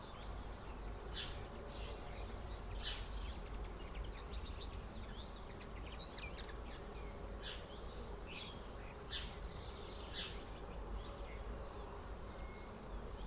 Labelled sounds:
Common Linnet (Linaria cannabina)
- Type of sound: call, flight call
- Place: Region Hannover (near Uetze), Niedersachsen, Germany
- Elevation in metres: 60
- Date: 2021-03-17 07:48
- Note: Morning chorus at home